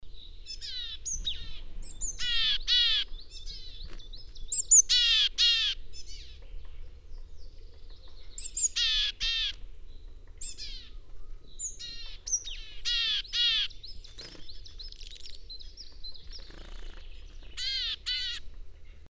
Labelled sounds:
Willow Tit (Poecile montanus)
- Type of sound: call
- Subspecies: uralensis
- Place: Dzhukey, Kazakhstan
- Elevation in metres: 398
- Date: 2011-05-08 07:26